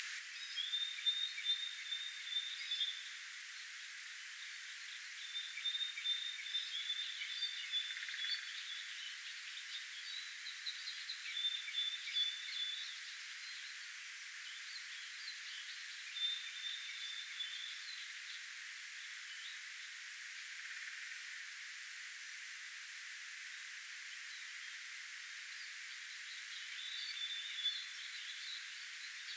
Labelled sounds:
Eurasian Siskin (Spinus spinus)
- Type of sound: call
- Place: Siebentischwald, Augsburg, Bavarian Swabia, Bavaria(katta 1), Germany
- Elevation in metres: 500
- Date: 2016-02-09 13:00
- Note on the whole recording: "call?" -- in mixed forest -- sound was trapped